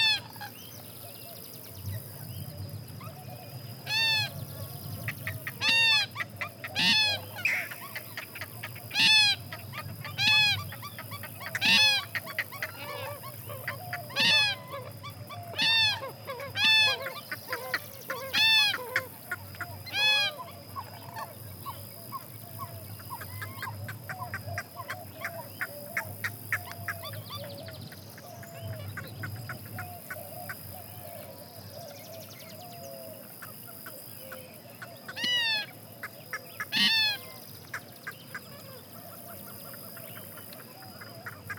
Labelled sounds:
Purple Gallinule (Porphyrio martinica)
- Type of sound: call